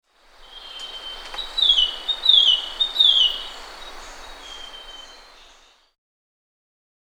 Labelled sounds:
Temminck's Babbler (Pellorneum pyrrogenys)
- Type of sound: song
- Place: Gunung Halimun National Park, Java, Indonesia
- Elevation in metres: 850